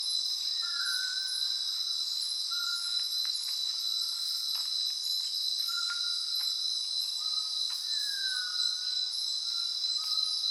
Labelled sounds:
Blyth's Frogmouth (Batrachostomus affinis)
- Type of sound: call
- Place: Panti Bird Sanctuary, Johor, Malaysia
- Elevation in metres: 10
- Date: 2023-09-03 06:00
- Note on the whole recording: Whistling call of Blyth's Frogmouth